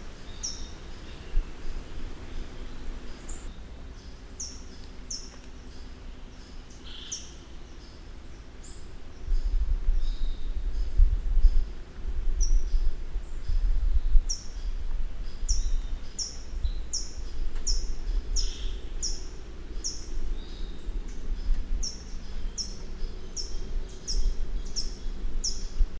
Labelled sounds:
Black-headed Tody-Flycatcher (Todirostrum nigriceps)
- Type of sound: song